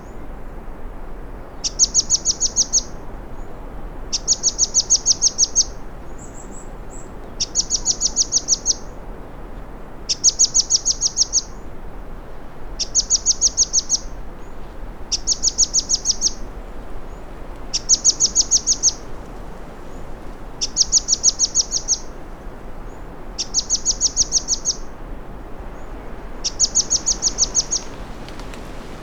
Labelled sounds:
Cryptic Warbler (Cryptosylvicola randrianasoloi)
- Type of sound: song